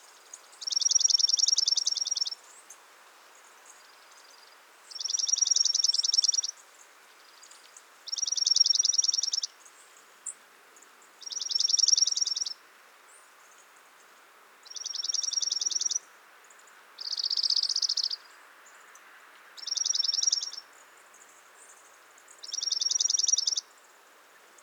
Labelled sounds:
Dark-eyed Junco (Junco hyemalis)
- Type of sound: song
- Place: Kettle Moraine State Park, South Unit, Waukesha Co., Wisconsin, United States
- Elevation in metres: 280
- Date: 2010-04-04 10:30